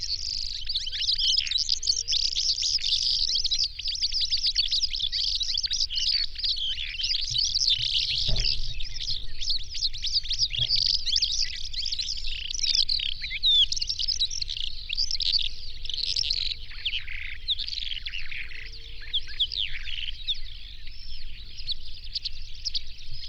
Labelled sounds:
Calandra Lark (Melanocorypha calandra)
- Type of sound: song